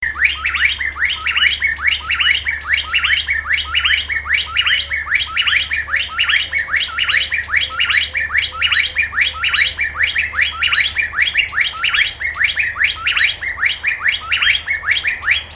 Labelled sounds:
Stone Partridge (Ptilopachus petrosus)
- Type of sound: call
- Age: adult
- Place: Shai Hills Reserve, Ghana
- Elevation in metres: 80
- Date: 2019-11-04 10:00
- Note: A pair of birds responding to playback from within a dense thicket